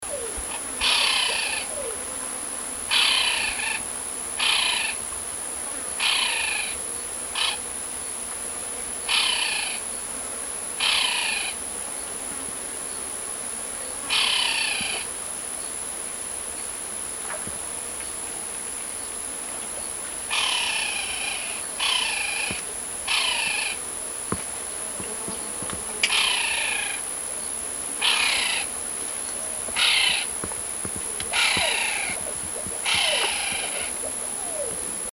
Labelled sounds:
Black-capped Donacobius (Donacobius atricapilla)
- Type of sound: call
- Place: Amajari, State of Roraima, Brazil
- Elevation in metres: 130
- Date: 2019-01-26 07:30